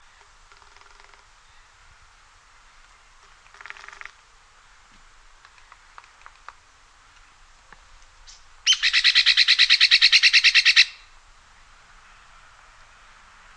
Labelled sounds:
Arizona Woodpecker (Leuconotopicus arizonae)
- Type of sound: call
- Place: Madera Canyon area, AZ, United States
- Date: 2007-02-16 10:55
- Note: ID certainty 100%. (Archiv. tape 500 side A track 208 seq. A)